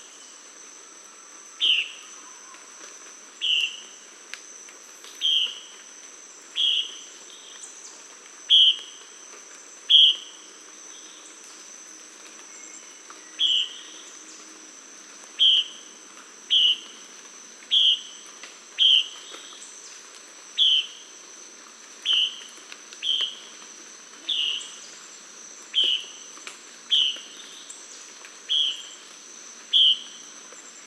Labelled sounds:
White-breasted Wood Wren (Henicorhina leucosticta)
- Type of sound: alarm call